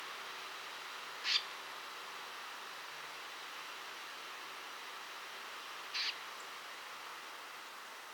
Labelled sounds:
Common Snipe (Gallinago gallinago)
- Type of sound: nocturnal flight call
- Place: Plaça Vila VNG - Catalunya, Spain
- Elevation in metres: 20
- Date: 2021-11-04 05:31